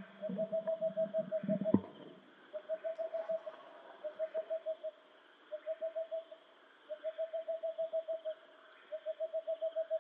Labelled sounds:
Whiskered Screech Owl (Megascops trichopsis)
- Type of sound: song